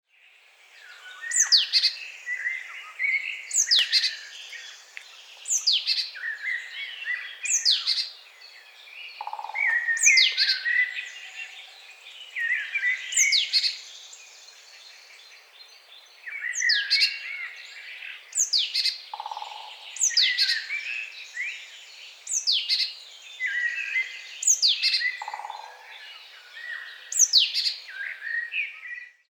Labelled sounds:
Great Tit (Parus major)
- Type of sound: call, imitation
- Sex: male
- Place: Gmina Dzierzgowo, mławski, mazowieckie, Poland
- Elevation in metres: 190
- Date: 2016-05-22 06:30
- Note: Same bird XC318050